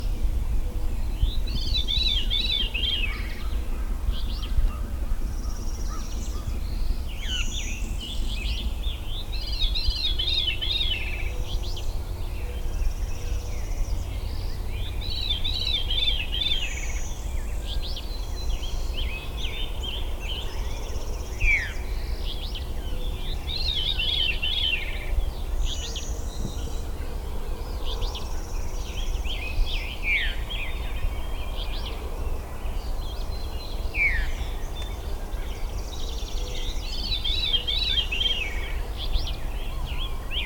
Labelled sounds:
Veery (Catharus fuscescens)
- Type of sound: call, song
- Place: Michigan, Port Huron SGA, United States
- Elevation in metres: 250
- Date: 2008-05-29